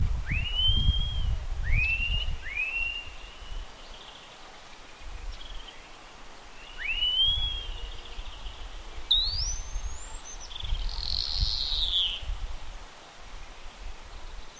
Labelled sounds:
Spotless Starling (Sturnus unicolor)
- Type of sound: Song
- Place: Fontenebro, Collado Villalba, Madrid, Spain
- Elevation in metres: 980
- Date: 2009-04-01 10:00
- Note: The most characteristic notes of its variable song